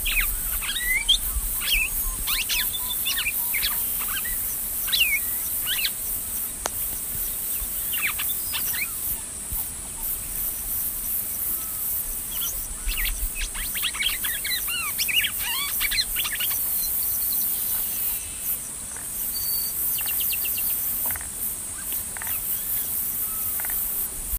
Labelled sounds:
Red-crested Cardinal (Paroaria coronata)
- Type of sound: song